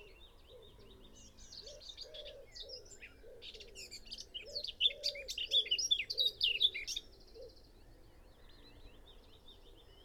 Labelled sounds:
Eurasian Blackcap (Sylvia atricapilla)
- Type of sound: song